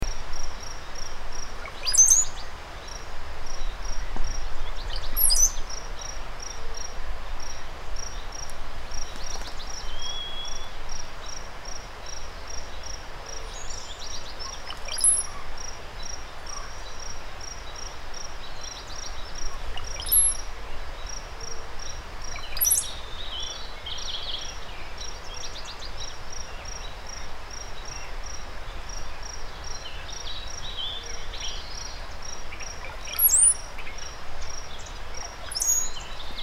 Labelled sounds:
Brown-headed Cowbird (Molothrus ater)
- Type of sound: song
- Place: Tamarack Ranch SWA, E Sector, Logan County, Colorado, United States
- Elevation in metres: 1100
- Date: 2016-06-01 08:55
- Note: Typical song from bird along E sector road near gallery forest. Very interesting assemblage of 5 males (at least 2 displaying and singing) and 1 female, lekking perhaps?